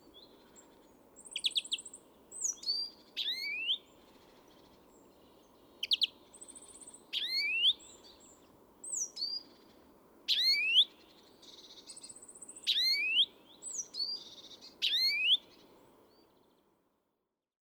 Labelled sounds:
European Greenfinch (Chloris chloris)
- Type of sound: call